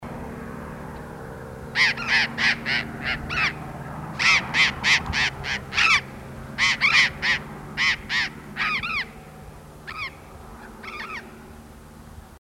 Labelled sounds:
Burrowing Parrot (Cyanoliseus patagonus)
- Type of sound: flight call
- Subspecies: andinus
- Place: Tucumán: Quilmes road, Argentina
- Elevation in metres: 1770
- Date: 2007-04-25 08:00
- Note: Tape ref. B 175-180